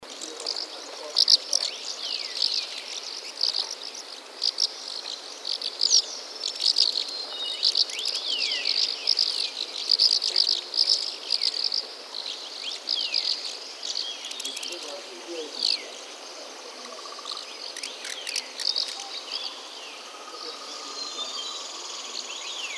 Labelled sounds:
Asian House Martin (Delichon dasypus)
- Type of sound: flight call
- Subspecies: nigrimentale
- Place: Dasyeushan Forest Reserve (upper section), Taiwan
- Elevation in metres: 2400
- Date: 2014-05-30 15:30